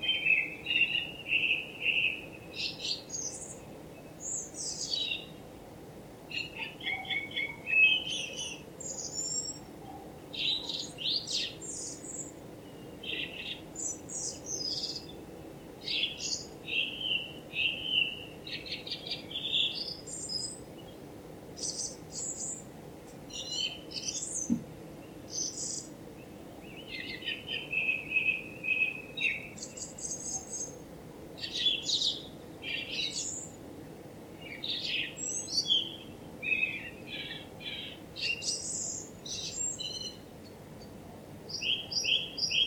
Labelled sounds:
Song Thrush (Turdus philomelos)
- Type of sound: song